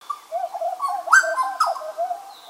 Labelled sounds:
Silver-backed Butcherbird (Cracticus argenteus)
- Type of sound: duet, song
- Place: Rum Jungle, Coomalie Shire, Northern Territory, Australia
- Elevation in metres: 80
- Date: 2017-10-25 05:53
- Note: Birds had been calling for about 20 minutes around sunrise spaced a few minutes apart